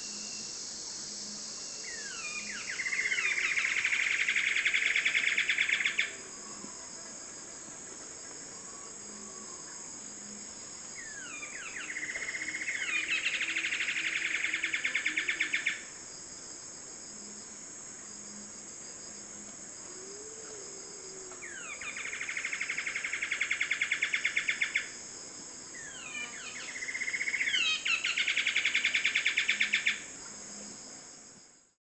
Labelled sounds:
Common Paradise Kingfisher (Tanysiptera galatea)